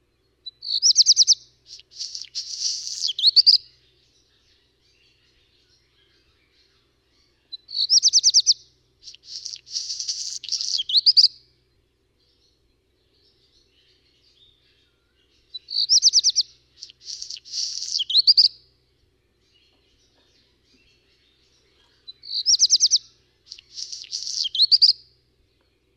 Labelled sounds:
Black Redstart (Phoenicurus ochruros)
- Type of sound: song